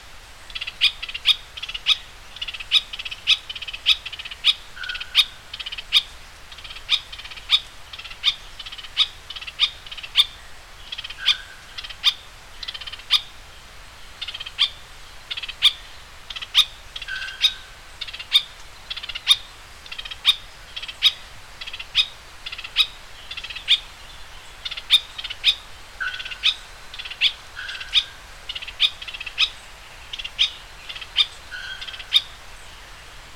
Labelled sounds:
Rufous-capped Spinetail (Synallaxis ruficapilla)
- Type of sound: song
- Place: Ubatuba - Pica Pau area, Sao Paulo, Brazil
- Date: 2004-07-25 08:45
- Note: ID certainty 100%. (Archiv. tape 324 side A track 14 seq. B)